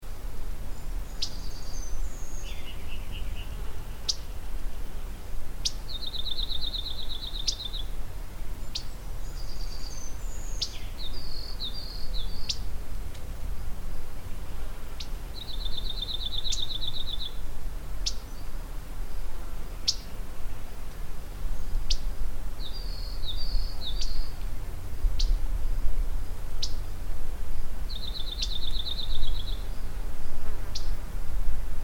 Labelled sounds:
Painted Bunting (Passerina ciris)
- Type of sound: call
- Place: Cottonwood Canyon, Las Animas County, Colorado, United States
- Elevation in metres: 1500
- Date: 2013-05-27 11:35
- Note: Same individual as XC172749 and XC172753. Basic call notes. Signal amplified several dB. Habitat is semi-arid grassland and canyon riparian